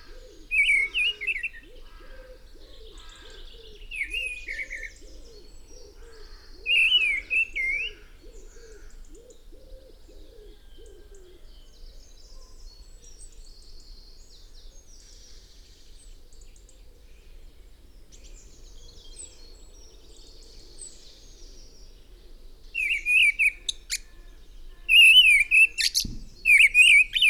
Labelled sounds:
Mistle Thrush (Turdus viscivorus)
- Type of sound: song